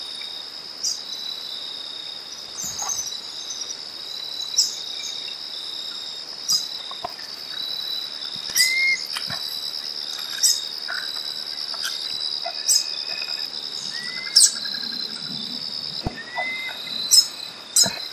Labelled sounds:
Double-collared Seedeater (Sporophila caerulescens)
- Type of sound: call
- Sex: female
- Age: adult
- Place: Santa Rita do Novo Destino, Goiás, Chácara Jayrson, Brazil
- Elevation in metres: 500
- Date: 2020-06-10 7:21
- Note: A ave é uma fêmea de Sporophila